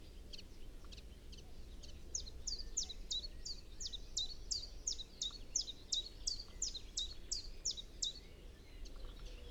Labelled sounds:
Common Chiffchaff (Phylloscopus collybita)
- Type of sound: call
- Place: Mendip District (near Westhay), Somerset, England, United Kingdom
- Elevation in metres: 0
- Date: 2017-05-14 09:00